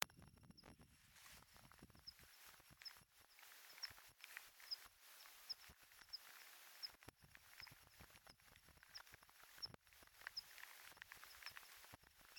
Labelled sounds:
Water Pipit (Anthus spinoletta)
- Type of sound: alarm call, call
- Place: Gemeinde Silz (near Silz), Imst, Tirol, Austria
- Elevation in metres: 2000
- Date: 2019-07-21 11:15
- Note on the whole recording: Hello, and here another one. I think Anthus spinoletta, too. Anna